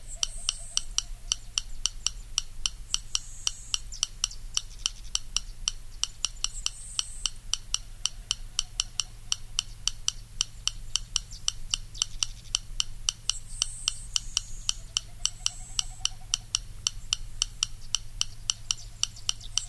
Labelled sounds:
Yellow Rail (Coturnicops noveboracensis)
- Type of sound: song